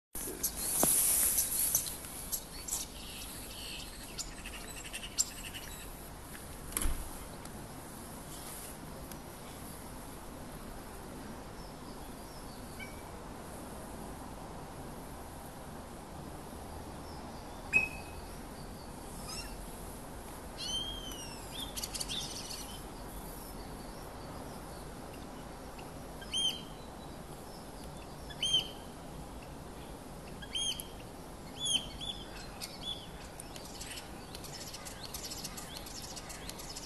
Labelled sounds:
Common Starling (Sturnus vulgaris)
- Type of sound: imitation, song
- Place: Windermere Road (near Lancaster), Lancashire, England, United Kingdom
- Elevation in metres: 50
- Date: 2023-02-23 09:30